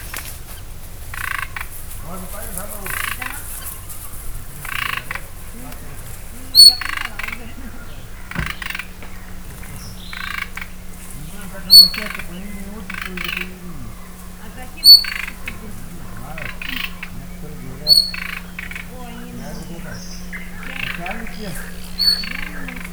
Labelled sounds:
Thrush Nightingale (Luscinia luscinia)
- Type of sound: call